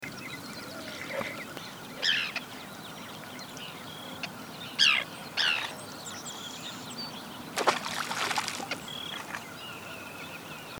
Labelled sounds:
Forster's Tern (Sterna forsteri)
- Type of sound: flight call
- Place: Upper Newport Bay Nature Preserve, Orange County, California, United States
- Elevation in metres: 0
- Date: 2015-05-17 07:12
- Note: calling whilst fishing